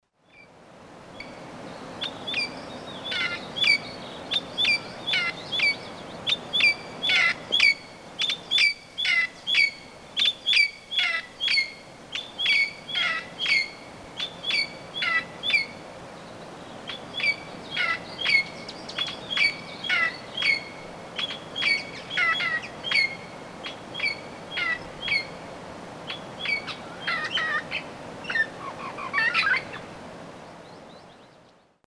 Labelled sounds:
Red-lored Amazon (Amazona autumnalis)
- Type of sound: flight call
- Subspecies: lilacina
- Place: Guayas: Pigio Forest, Cerro Blanco, Ecuador
- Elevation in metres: 150
- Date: 2000-03-03 06:45
- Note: Moore et al. 2013: Bird Sounds of Ecuador DVD Pair arriving at nest with young